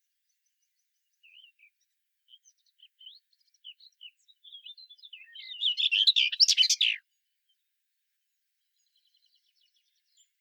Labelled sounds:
Common Whitethroat (Curruca communis)
- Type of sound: song